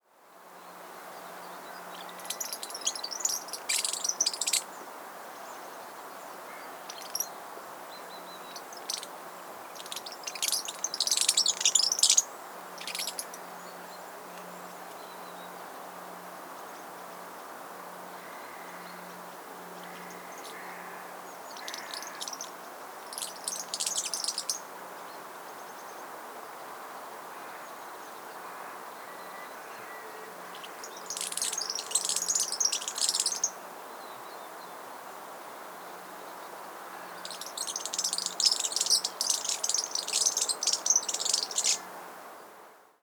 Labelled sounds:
Common Grasshopper Warbler (Locustella naevia)
- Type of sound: song, subsong
- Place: Gemeinde Koblach (near Koblach), Feldkirch District, Vorarlberg, Austria
- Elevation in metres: 420
- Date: 2022-09-01 08:30